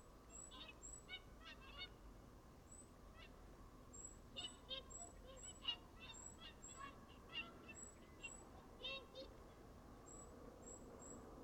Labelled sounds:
Whooper Swan (Cygnus cygnus)
- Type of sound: call